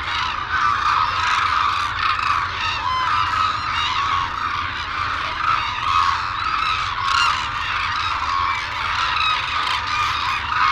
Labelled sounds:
Hooded Crane (Grus monacha)